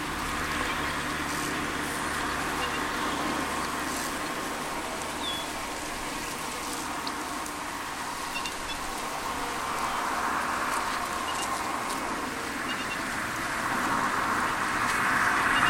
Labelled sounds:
Corsican Finch (Carduelis corsicana)
- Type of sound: call